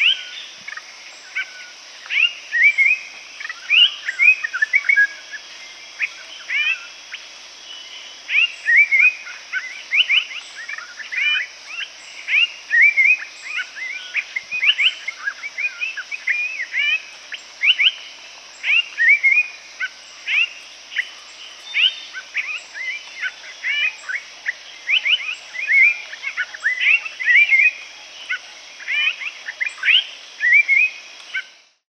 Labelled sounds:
Yellow-browed Bulbul (Acritillas indica)
- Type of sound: song